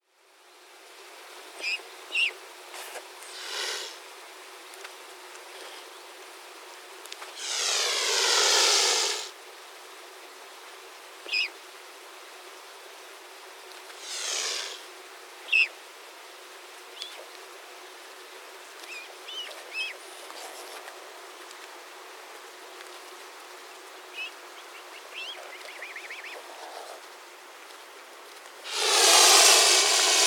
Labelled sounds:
Mute Swan (Cygnus olor)
- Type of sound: alarm call, call
- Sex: female, male
- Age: juvenile
- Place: Tychy, Tychy, śląskie, Poland
- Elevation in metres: 260
- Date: 2019-09-08 11:05
- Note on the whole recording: A family feeding and resting at the edge of fish pond. City park, high pass filter 350 Hz 48 dB, ZOOM H1n